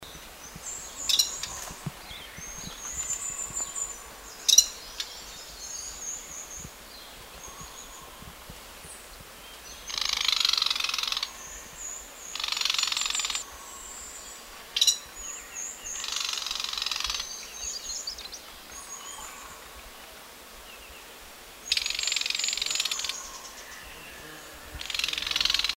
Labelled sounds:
Malagasy Brush Warbler (Nesillas typica)
- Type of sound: call
- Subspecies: typica
- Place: Andasibe, Perinet, Toamasina, Madagascar
- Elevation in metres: 950
- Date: 2013-11-04 09:00